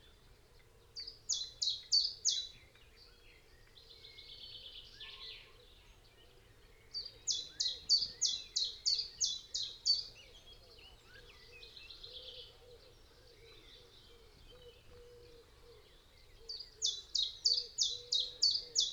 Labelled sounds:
Common Chiffchaff (Phylloscopus collybita)
- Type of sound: song